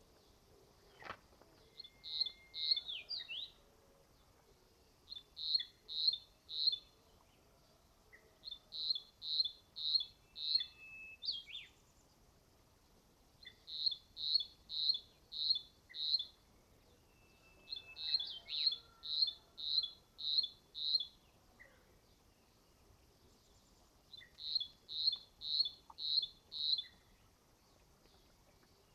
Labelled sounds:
Russet Bush Warbler (Locustella mandelli)
- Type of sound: call